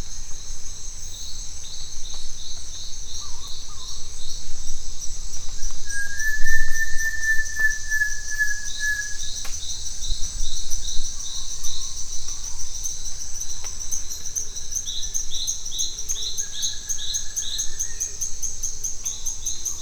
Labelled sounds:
Streak-chested Antpitta (Hylopezus perspicillatus)
- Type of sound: song